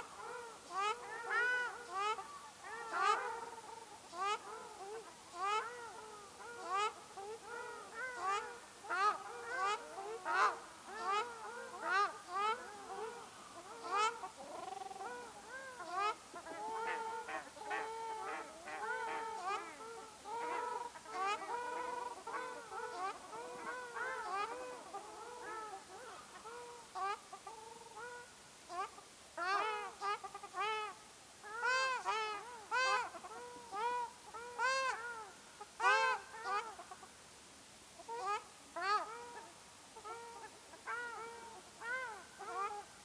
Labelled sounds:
Ruddy Shelduck (Tadorna ferruginea)
- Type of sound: call